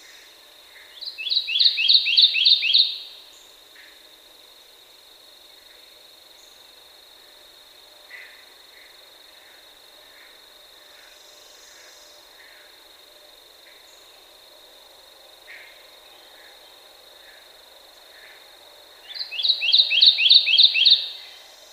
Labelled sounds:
Kentucky Warbler (Geothlypis formosa)
- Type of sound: song